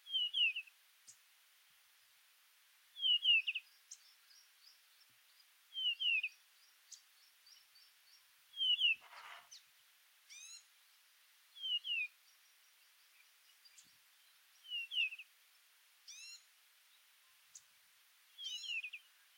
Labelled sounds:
Black Scrub Robin (Cercotrichas podobe)
- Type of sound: song